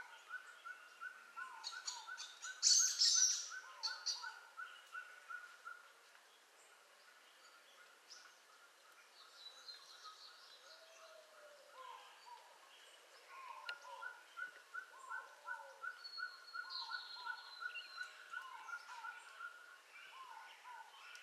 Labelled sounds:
Rufous-backed Thrush (Turdus rufopalliatus)
- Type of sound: song